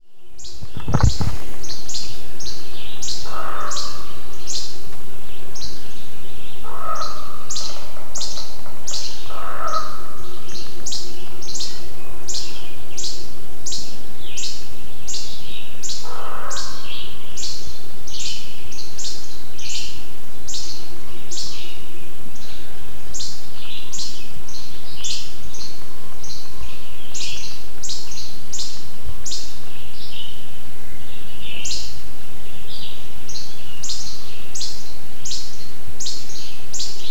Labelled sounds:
Least Flycatcher (Empidonax minimus)
- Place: St Patricks Road pf 179168, woods trail, Canada
- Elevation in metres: 70
- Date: 2020-07-17 06:18